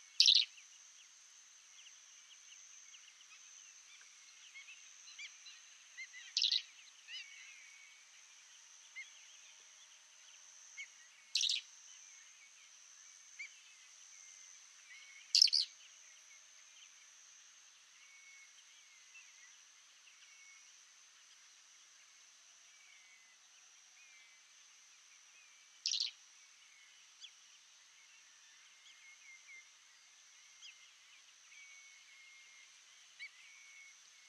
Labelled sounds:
Asian Short-toed Lark (Alaudala cheleensis)
- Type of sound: call